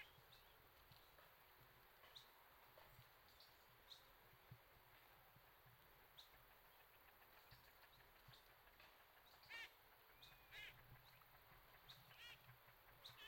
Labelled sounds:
Black-vented Oriole (Icterus wagleri)
- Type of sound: call